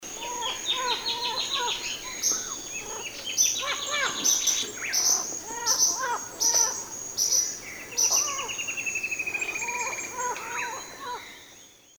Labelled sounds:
Spotted Tody-Flycatcher (Todirostrum maculatum)
- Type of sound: song
- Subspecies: annectens
- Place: Anavilhanas Archipelago, Amazonas, Brazil
- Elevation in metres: 16
- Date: 2001-07-01 07:21
- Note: Edge of flooded igapó forest along a lake